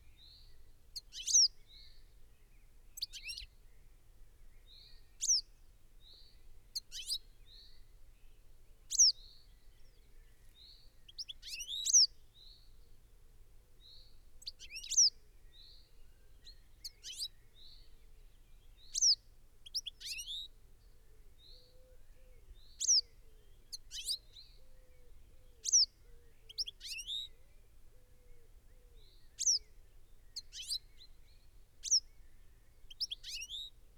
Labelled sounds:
Western Yellow Wagtail (Motacilla flava)
- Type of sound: call